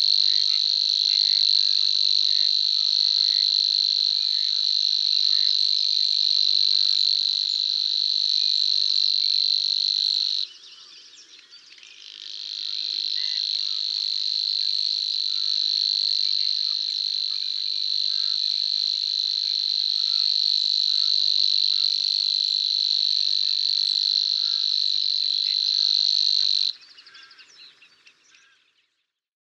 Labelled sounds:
Savi's Warbler (Locustella luscinioides)
- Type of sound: song